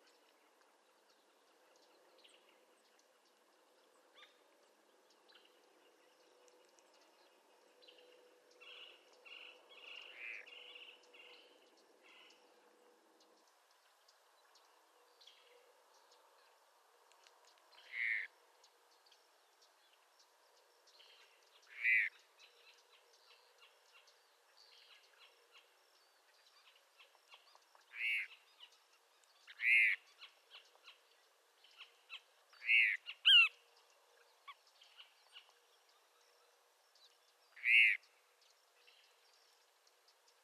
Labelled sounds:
Cassin's Kingbird (Tyrannus vociferans)